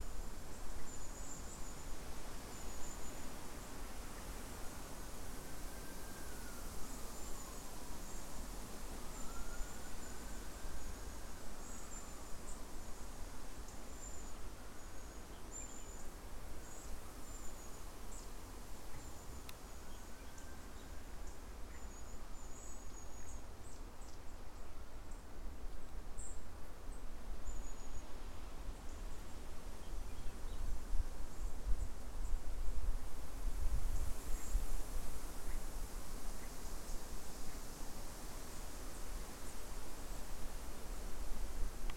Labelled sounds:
Long-tailed Tit (Aegithalos caudatus)
- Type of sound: call
- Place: Great Britain (near Poole), Dorset, England, United Kingdom
- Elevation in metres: 40
- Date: 2020-07-06 11:30